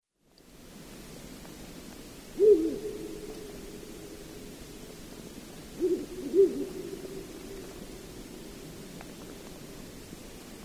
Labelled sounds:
Ural Owl (Strix uralensis)
- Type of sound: song
- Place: Östervåla area, Uppland, Sweden
- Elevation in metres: 50
- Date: 2012-03-03 05:20